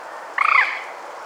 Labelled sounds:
Common Moorhen (Gallinula chloropus)
- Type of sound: call
- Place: Alter Flugplatz in Frankfurt-Bonames (near Frankfurt am Main), Darmstadt, Hessen, Germany
- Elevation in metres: 100
- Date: 2021-03-04 12:30